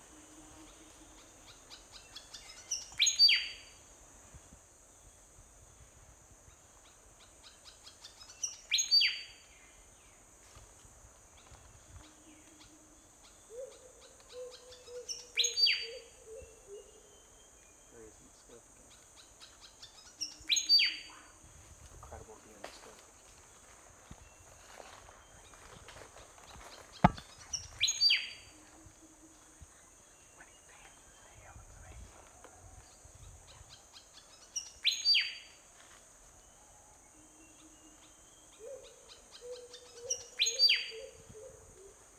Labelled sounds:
Black Thicket Fantail (Rhipidura maculipectus)
- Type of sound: song